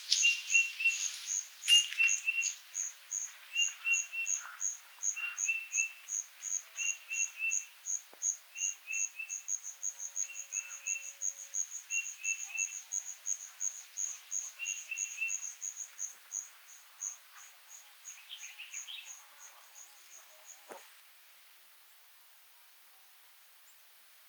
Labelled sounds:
Orange-breasted Bushshrike (Chlorophoneus sulfureopectus)
- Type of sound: song